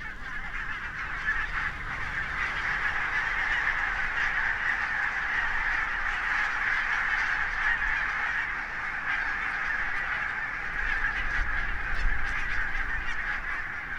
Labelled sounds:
Barnacle Goose (Branta leucopsis)